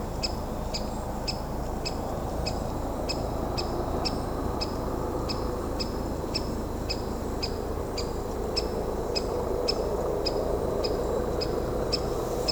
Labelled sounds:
Great Spotted Woodpecker (Dendrocopos major)
- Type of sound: call
- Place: Dresden, Sachsen, Germany
- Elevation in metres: 130
- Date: 2022-01-22 15:39